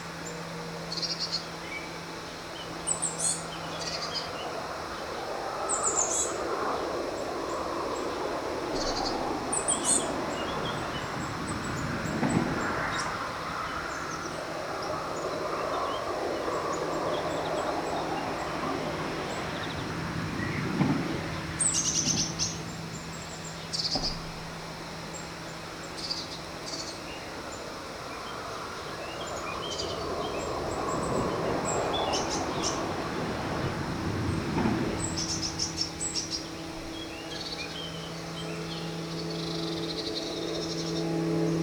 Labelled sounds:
Eurasian Blue Tit (Cyanistes caeruleus)
- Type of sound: call